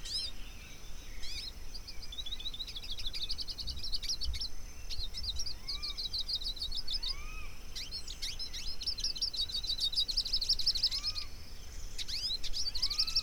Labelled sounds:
Hooded Siskin (Spinus magellanicus)
- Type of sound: song